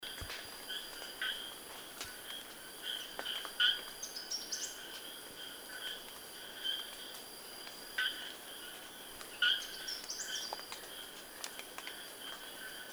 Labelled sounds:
Island Leaf Warbler (Phylloscopus poliocephalus)
- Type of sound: song
- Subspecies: becki
- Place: Chupukama Ridge Guadalcanal 1470m, Solomon Islands
- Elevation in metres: 1480
- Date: 2015-09-12 16:20